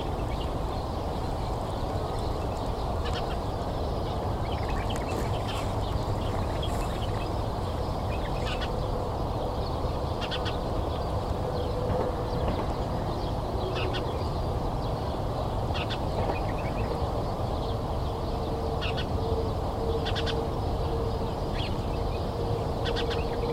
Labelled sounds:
Spanish Sparrow (Passer hispaniolensis)
- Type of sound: call